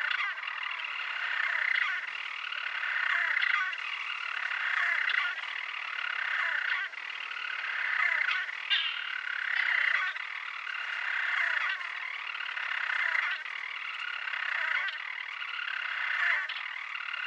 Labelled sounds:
European Storm Petrel (Hydrobates pelagicus)